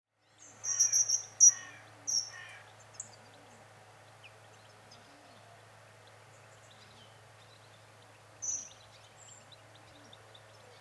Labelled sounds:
Dunnock (Prunella modularis)
- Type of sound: call
- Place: Cordes-sur-Ciel, Tarn, Occitanie, France
- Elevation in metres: 280
- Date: 2022-01-30 10:20